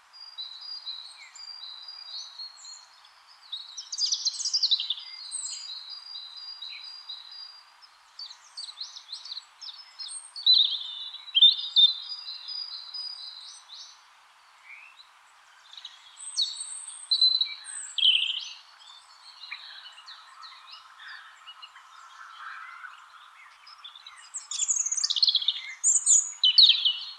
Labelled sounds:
European Robin (Erithacus rubecula)
- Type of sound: song